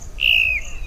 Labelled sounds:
Green-backed Honeybird (Prodotiscus zambesiae)
- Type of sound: call
- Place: Lazy J Ranch, Lusaka, Zambia
- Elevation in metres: 1300
- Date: 2016-01-10 09:30
- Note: Call is part of the longer recording with the Rufous-bellied Tit